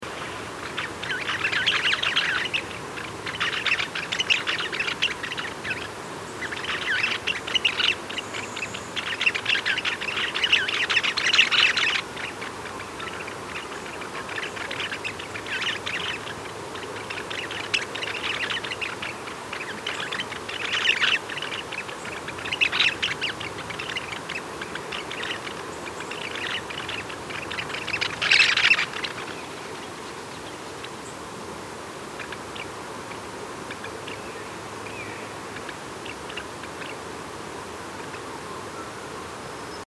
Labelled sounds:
Green Rosella (Platycercus caledonicus)
- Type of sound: call
- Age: adult
- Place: Latrobe, Latrobe Council, Tasmania, Australia
- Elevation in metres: 10
- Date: 2020-06-02 09:30
- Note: 4 birds feeding